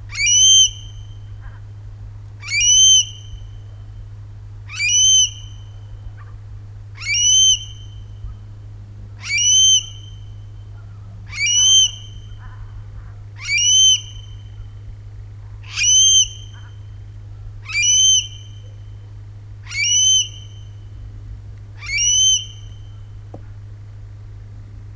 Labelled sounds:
Eurasian Stone-curlew (Burhinus oedicnemus)
- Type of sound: call